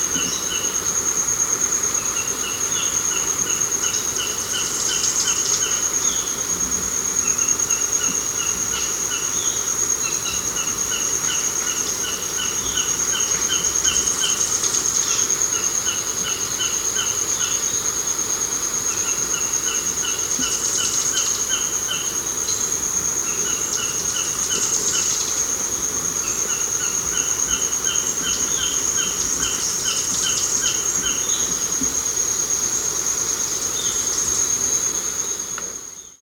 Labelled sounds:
Choco Tapaculo (Scytalopus chocoensis)
- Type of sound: song